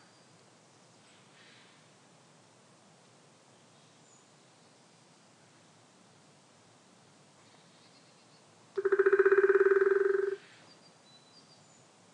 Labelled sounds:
White-backed Woodpecker (Dendrocopos leucotos)
- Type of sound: drumming